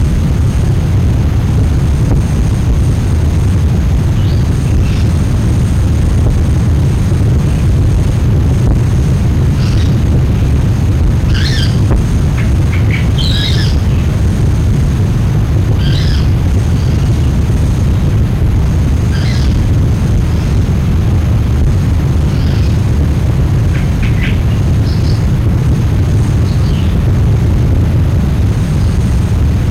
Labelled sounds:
Pohnpei Lorikeet (Trichoglossus rubiginosus)
- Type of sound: call
- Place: The Village Eco-Lodge, Pohnpei, Federated States of Micronesia, Micronesia
- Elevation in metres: 30